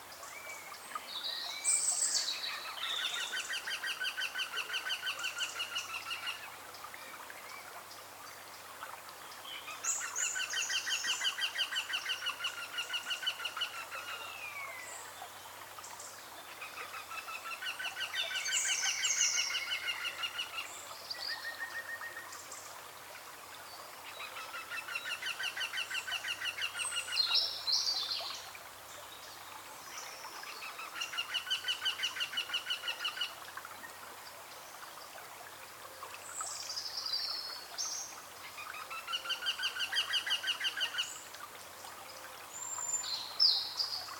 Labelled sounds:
Eurasian Wryneck (Jynx torquilla)
- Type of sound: song
- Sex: male
- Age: adult
- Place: Córdoba, Córdoba, Andalusia, Spain
- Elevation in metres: 500
- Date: 2022-12-20
- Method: in the hand
- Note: atípico canto de un macho invernante. Investigaciones recientes desvelaron que una no desdeñable población inverna en el sur de la Península Ibérica. El hábitat, fuertemente umbrío, consiste en un bosque de tipo mediterráneo con matorral variado y en las orillas de un arroyo temporal hay árboles de ribera y un par de almendros